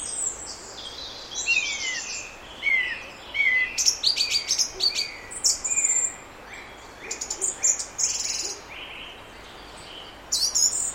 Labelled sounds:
Song Thrush (Turdus philomelos)
- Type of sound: song